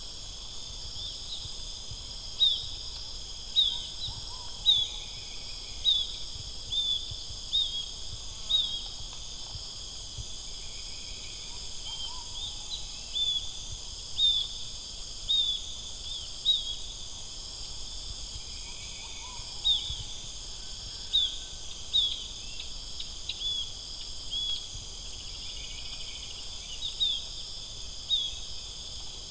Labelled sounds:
Grey-crowned Flatbill (Tolmomyias poliocephalus)
- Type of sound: song
- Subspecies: sclateri
- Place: Presidente Figueiredo area, Amazonas, Brazil
- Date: 2006-07-18 09:00
- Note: ID certainty 90%. (Archiv. tape 392 side A track 2 seq. A)